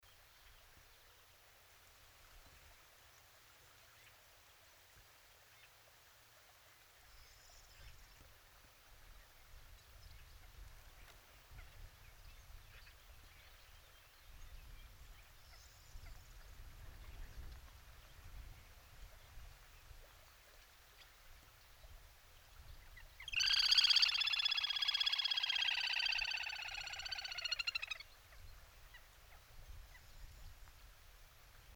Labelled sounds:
Little Grebe (Tachybaptus ruficollis)
- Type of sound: song
- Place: Alto Guadalquivir (near Villafranca de Córdoba), Córdoba, Andalucía, Spain
- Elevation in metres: 170
- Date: 2018-03-22